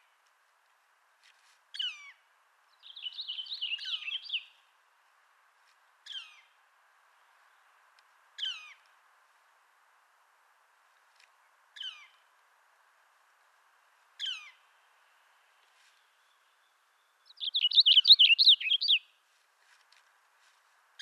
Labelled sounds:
Cassin's Finch (Haemorhous cassinii)
- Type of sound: song